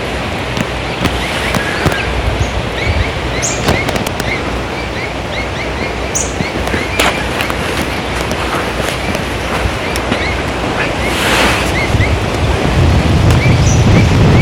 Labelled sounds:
Forty-spotted Pardalote (Pardalotus quadragintus)
- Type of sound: call, flight call, song
- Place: Maria Island, Glamorgan-Spring Bay Council, Tasmania, Australia
- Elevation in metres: 10
- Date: 2023-12-31 18:00